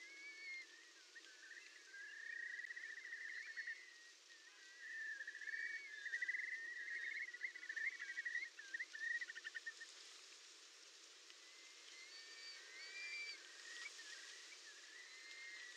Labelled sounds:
Eurasian Whimbrel (Numenius phaeopus)
- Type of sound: flight call